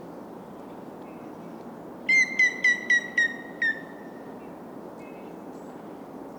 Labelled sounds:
Grey-headed Woodpecker (Picus canus)
- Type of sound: song
- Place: Tartu, Tartu City, Tartu maakond, Estonia
- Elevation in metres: 40
- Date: 2023-03-17 09:36
- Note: Same bird as XC786471